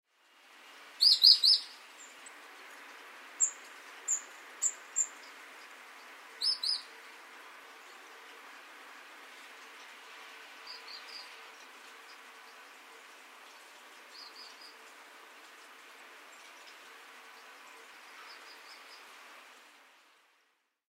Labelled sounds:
Great Tit (Parus major)
- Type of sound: call, flight call
- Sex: male
- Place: Zuidoost Singelsgracht e.o., Den Haag, ZH, Netherlands
- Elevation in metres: 0
- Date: 2012-12-03 08:45
- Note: Weew-weew-calls of probable eastern-European origin. The first two at the feeding station, recorded at c. 2 m, the others from farther away (20 m?). Probably same bird as XC113902 and XC113620